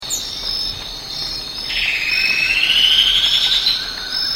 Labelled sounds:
Striped Woodcreeper (Xiphorhynchus obsoletus)
- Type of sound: song, a single song
- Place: Antofagasta, Riberalta, Beni, Bolivia
- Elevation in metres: 135
- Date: 1995-06-16 6:15